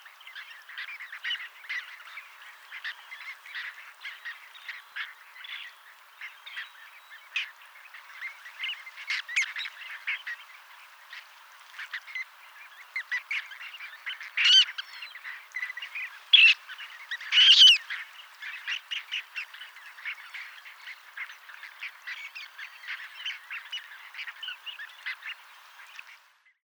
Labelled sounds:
Dunlin (Calidris alpina)
- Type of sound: call